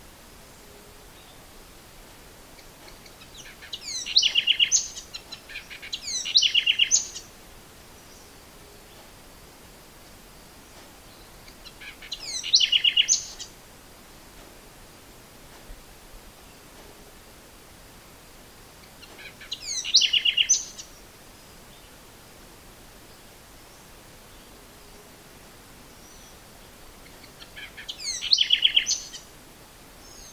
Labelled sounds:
House Wren (Troglodytes aedon)
- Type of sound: song